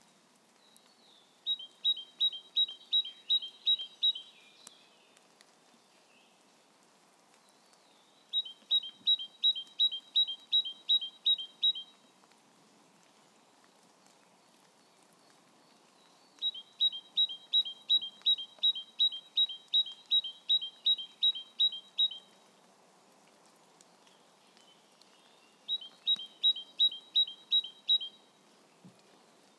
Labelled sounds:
Great Tit (Parus major)
- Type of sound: song
- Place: Ärtsjöarna, Falun, Sweden
- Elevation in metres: 180
- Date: 2014-06-07 03:10